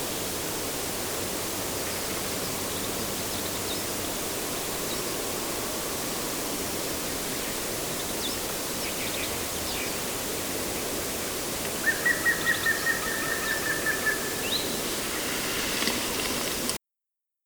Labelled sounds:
European Green Woodpecker (Picus viridis)
- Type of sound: song